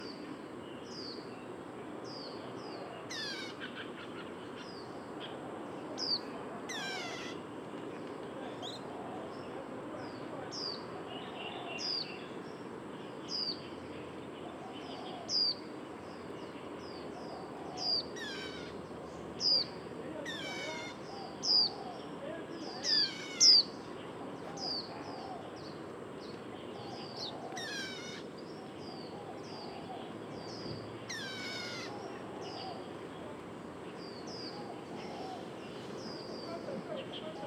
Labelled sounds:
Swinhoe's White-eye (Zosterops simplex)
- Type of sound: call
- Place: Taiwan, Chiayi City, Taiwan Province
- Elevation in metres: 140
- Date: 2019-10-24 14:24
- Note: Sound Device Mixpre 3+ Telinga PRO-8 with Stereo MK2 microphone and 22" parabola